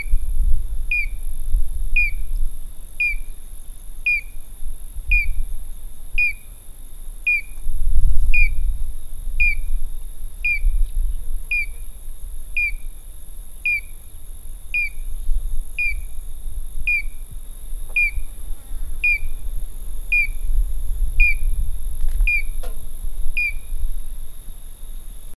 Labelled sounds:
Collared Crescentchest (Melanopareia torquata)
- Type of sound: song